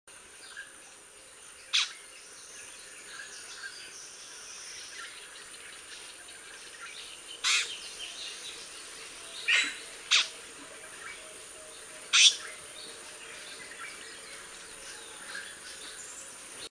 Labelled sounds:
Blue-billed Malimbe (Malimbus nitens)
- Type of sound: call
- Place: feeder road to Sushen Forest, Ghana
- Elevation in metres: 135
- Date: 2016-01-17 08:05
- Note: Four call types within a few seconds